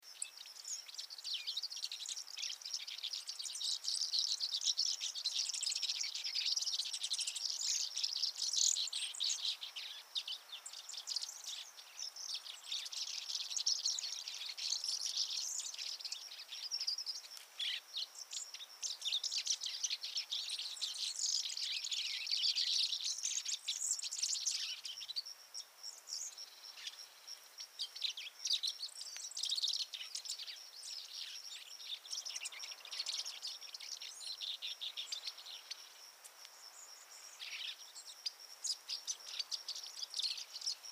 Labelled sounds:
Brewer's Sparrow (Spizella breweri)
- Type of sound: song
- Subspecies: breweri
- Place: San Simon Cienega, Cochise County, Arizona, United States
- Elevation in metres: 1100
- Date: 2008-09-17 08:46
- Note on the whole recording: song of wintering birds (or migrants)